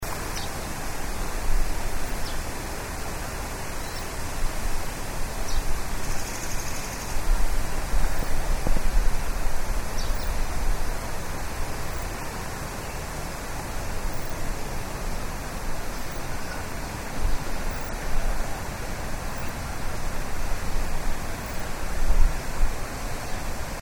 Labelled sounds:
Black-ringed White-eye (Zosterops anomalus)
- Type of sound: song?
- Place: Sulawesi: nr Molino, Lompobattang Mts, Indonesia
- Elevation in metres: 980
- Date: 2011-08-27 10:40
- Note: small group at forest edge